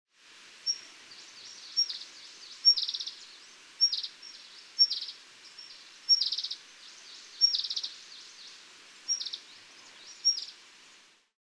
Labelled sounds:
Ultramarine Flycatcher (Ficedula superciliaris)
- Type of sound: call
- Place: Chopta, Kedarnath NP, Uttarakhand, India
- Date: 2019-04-18 10:00